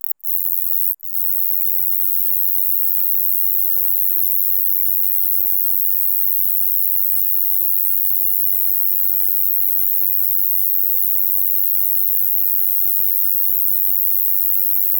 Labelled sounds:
Large Conehead (Ruspolia nitidula)
- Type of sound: calling song
- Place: (Castilla y León: Avila) Rio Tiétar, 3 km S Ramacastañas 18 july 2019 loc 2, Spain
- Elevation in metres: 375
- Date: 2019-07-24 02:40